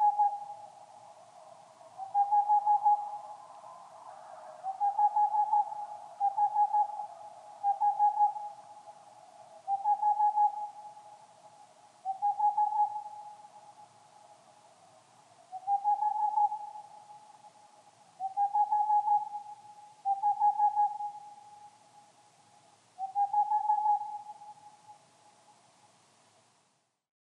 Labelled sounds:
Boreal Owl (Aegolius funereus)
- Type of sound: song